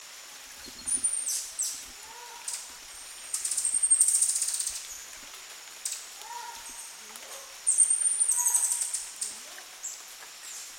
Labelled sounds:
Crimson Topaz (Topaza pella)
- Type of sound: alarm call
- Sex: male
- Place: Roura, Crique Saint-Georges, French Guiana
- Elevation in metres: 10
- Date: 2019-02-03 07:00
- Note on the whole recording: Two males - Territorial behaviour